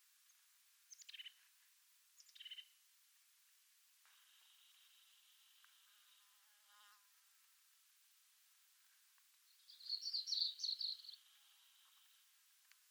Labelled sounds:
Black-throated Grey Warbler (Setophaga nigrescens)